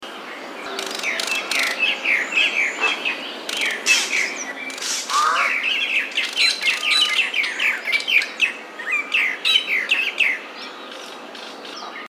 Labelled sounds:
Fork-tailed Drongo (Dicrurus adsimilis)
- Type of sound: song
- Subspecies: fugax
- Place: Lilongwe, Central Region, Area 3, Malawi
- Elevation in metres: 1100
- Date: 2015-11-25 05:33